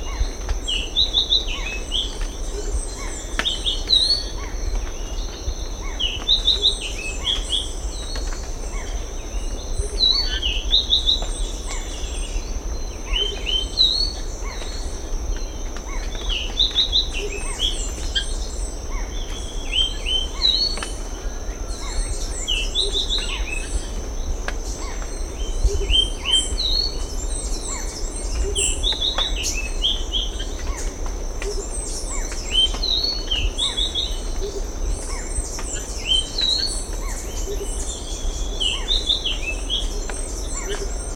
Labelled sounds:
Orange-bellied Euphonia (Euphonia xanthogaster)
- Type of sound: song